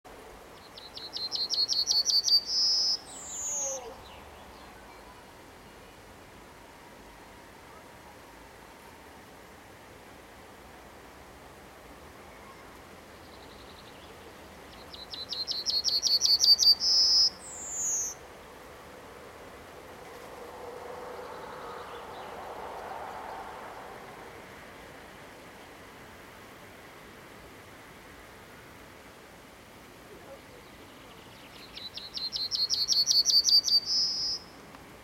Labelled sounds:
Yellowhammer (Emberiza citrinella)
- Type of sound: song
- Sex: male
- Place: Smiltene, Smiltenes pilsēta, Smiltene Municipality, Latvia
- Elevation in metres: 110
- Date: 2016-07-01 18:30